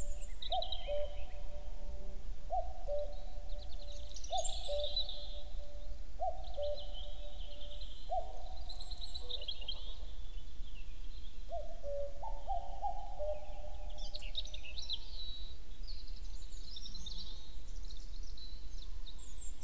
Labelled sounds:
Common Cuckoo (Cuculus canorus)
- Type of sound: song